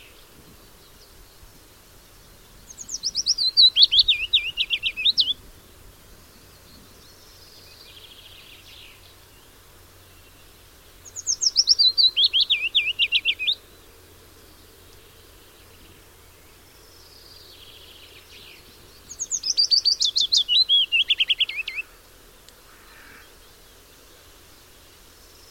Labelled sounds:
Willow Warbler (Phylloscopus trochilus)
- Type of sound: song